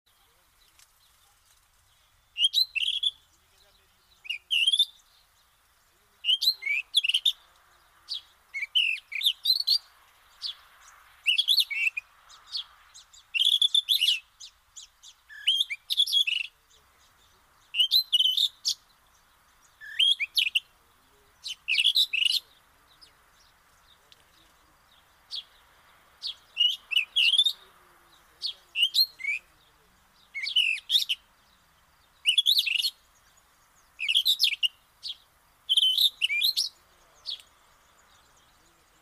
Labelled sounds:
Rufous-tailed Scrub Robin (Cercotrichas galactotes)
- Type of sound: song
- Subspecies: galactotes
- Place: bollullos par del condado, huelva, andalucía, Spain
- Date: 2016-07-03